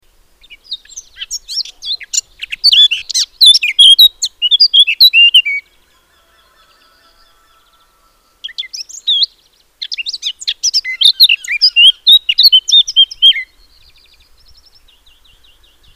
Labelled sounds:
Eurasian Blackcap (Sylvia atricapilla)
- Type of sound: song
- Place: Janowica village, Poland
- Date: 2011-04-25 11:00
- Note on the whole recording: Song, the same male what in XC104038